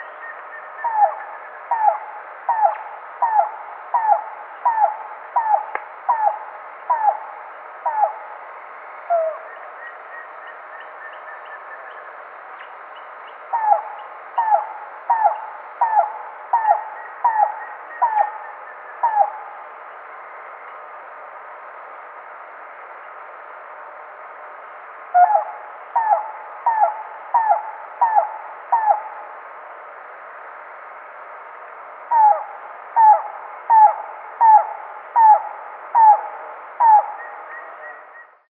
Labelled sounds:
Pearly-breasted Cuckoo (Coccyzus euleri)
- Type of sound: song